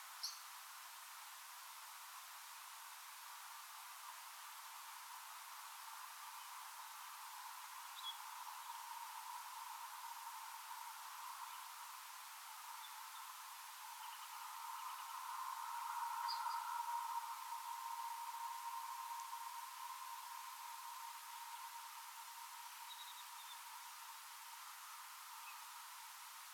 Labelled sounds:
Common Blackbird (Turdus merula)